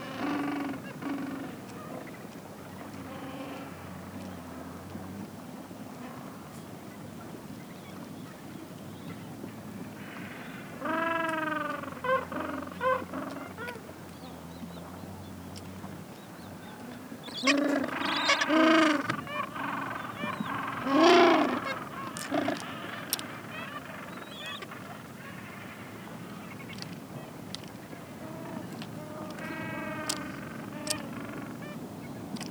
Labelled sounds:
Gentoo Penguin (Pygoscelis papua)